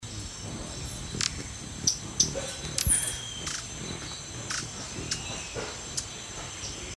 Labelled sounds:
White-necked Jacobin (Florisuga mellivora)
- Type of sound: call
- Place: Esmeraldas: Canandé, Ecuador
- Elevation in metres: 350
- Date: 2007-03-24 08:30